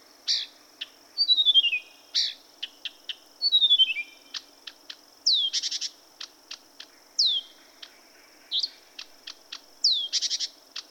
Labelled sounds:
Blyth's Reed Warbler (Acrocephalus dumetorum)